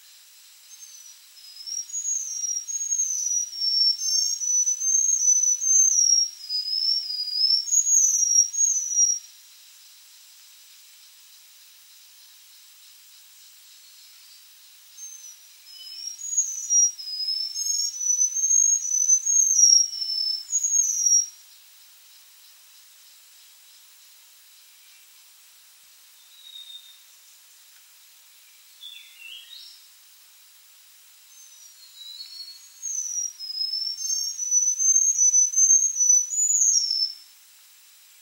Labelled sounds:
Rufous-browed Flycatcher (Anthipes solitaris)
- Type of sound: song